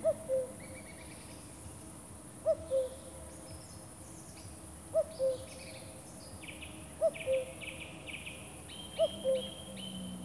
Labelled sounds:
Common Cuckoo (Cuculus canorus)